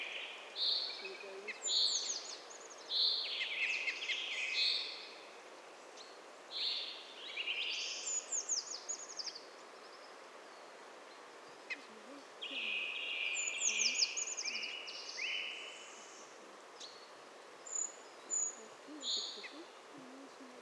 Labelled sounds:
Red Crossbill (Loxia curvirostra)
- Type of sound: alarm call
- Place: Saint-Pierre, Jura, Bourgogne-Franche-Comté, France
- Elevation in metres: 900
- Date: 2021-04-01 19:00